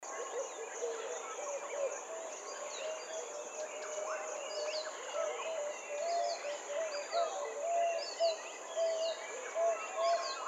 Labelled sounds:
Emerald-spotted Wood Dove (Turtur chalcospilos)
- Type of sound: song
- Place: Arabuko-Sokoke Forest, Kenya
- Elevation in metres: 60
- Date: 2018-12-05 06:47